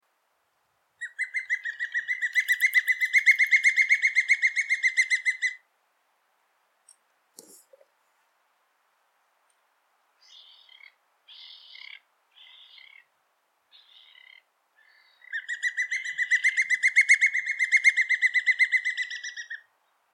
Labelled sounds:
Pale Chanting Goshawk (Melierax canorus)
- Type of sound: flight call
- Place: Brandvlei area, Northern Cape, South Africa
- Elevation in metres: 900
- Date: 2018-12-16 07:16